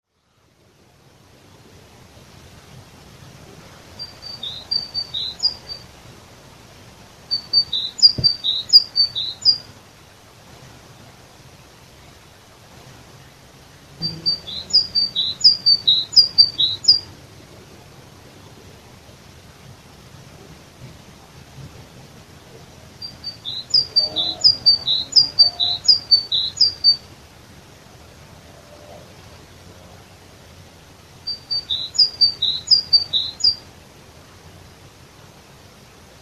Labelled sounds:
Great Tit (Parus major)
- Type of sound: song
- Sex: male
- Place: Ussoyna, Strelcha, Pazardzhik Province, Bulgaria
- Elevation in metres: 650
- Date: 2016-02-02 14:53